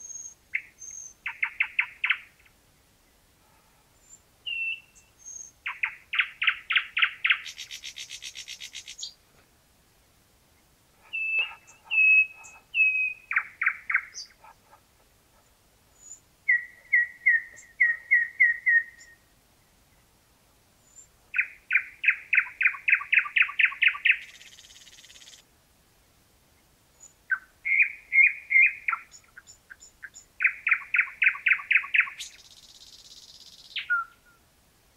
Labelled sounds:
Thrush Nightingale (Luscinia luscinia)
- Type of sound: song